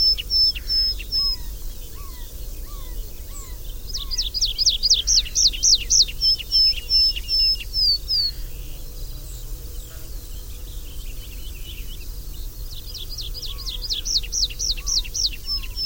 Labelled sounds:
Tree Pipit (Anthus trivialis)
- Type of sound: song